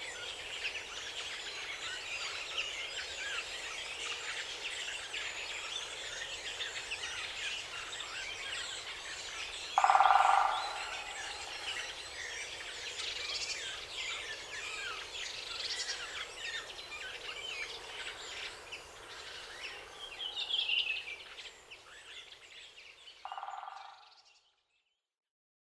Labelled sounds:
Redwing (Turdus iliacus)
- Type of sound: song